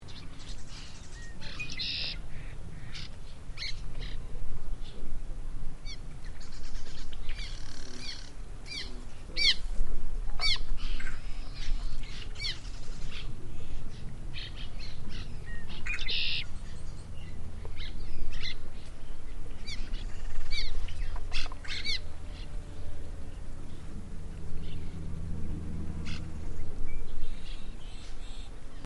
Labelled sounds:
American Cliff Swallow (Petrochelidon pyrrhonota)
- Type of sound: flight call
- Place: Marble Hot Springs Rd, Plumas Cty, California, United States
- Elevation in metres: 1500
- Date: 2012-06-17 09:44